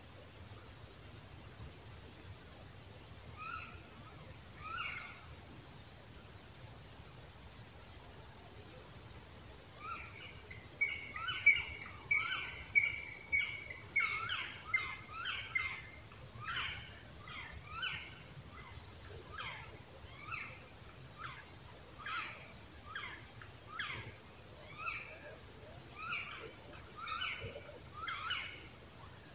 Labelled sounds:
Black Woodpecker (Dryocopus martius)